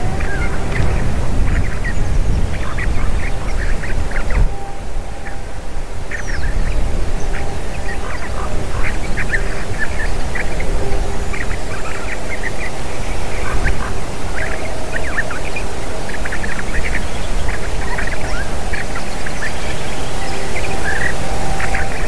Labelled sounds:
Fieldfare (Turdus pilaris)
- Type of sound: song